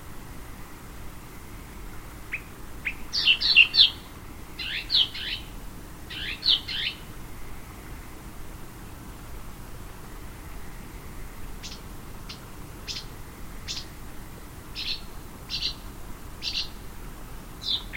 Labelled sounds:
Marsh Warbler (Acrocephalus palustris)
- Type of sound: song